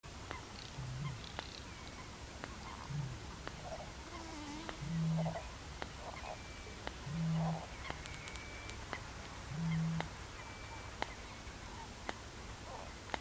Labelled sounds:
Eurasian Bittern (Botaurus stellaris)
- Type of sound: song
- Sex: male
- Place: Priyutnoye, Priyutnenskiy rayon, Respublika Kalmykiya, Russian Federation
- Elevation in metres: 20
- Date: 2017-04-14 02:30